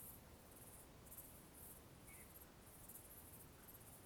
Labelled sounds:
Little Bittern (Ixobrychus minutus)
- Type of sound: flight call
- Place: Gmina Krzemieniewo (near Bojanice), leszczyński, Wielkopolskie, Poland
- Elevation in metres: 100
- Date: 2021-08-12 02:46
- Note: Small orchard at the edge of the village. Nocturnal migration recording. Recorder Zoom H1n. No edit. Exactly the same location as on XC668309 and XC668310